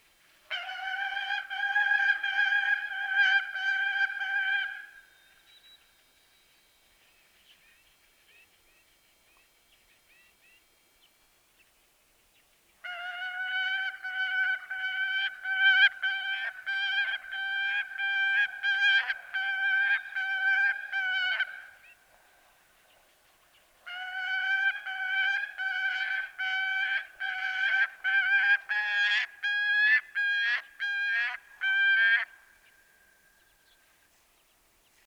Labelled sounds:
Gyrfalcon (Falco rusticolus)
- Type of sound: call